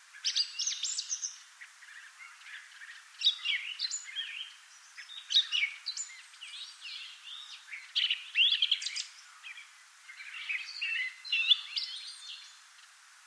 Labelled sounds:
Song Thrush (Turdus philomelos)
- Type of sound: song